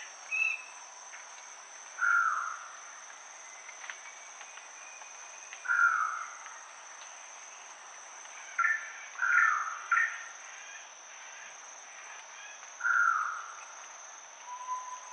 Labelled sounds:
Malayan Peacock-Pheasant (Polyplectron malacense)
- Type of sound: call